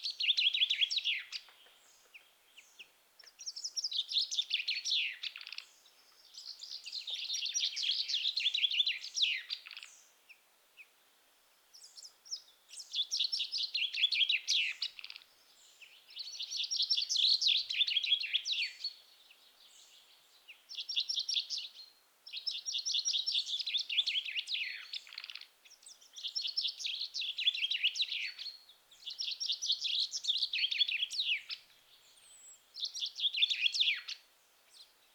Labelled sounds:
Common Chaffinch (Fringilla coelebs)
- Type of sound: song